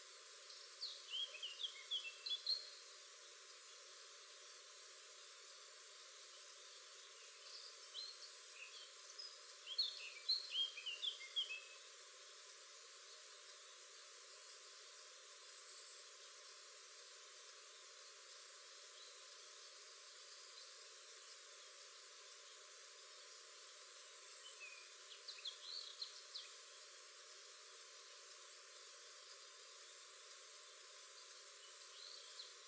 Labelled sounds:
Eurasian Blackcap (Sylvia atricapilla)
- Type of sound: song